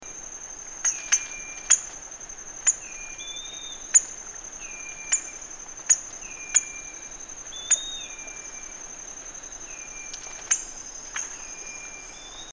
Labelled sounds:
Crimson-bellied Woodpecker (Campephilus haematogaster)
- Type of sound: call
- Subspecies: splendens
- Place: La Union Road, 6.5 km NW of Alto Tambo, Esmeraldas, Ecuador
- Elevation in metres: 650
- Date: 2012-02-21 09:00